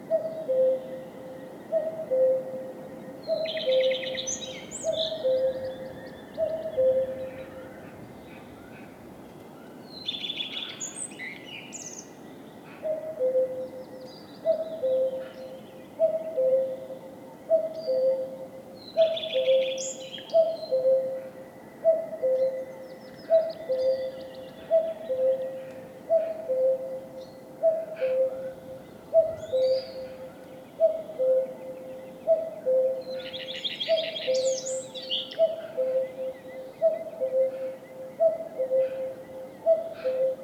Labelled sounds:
Common Cuckoo (Cuculus canorus)
- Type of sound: song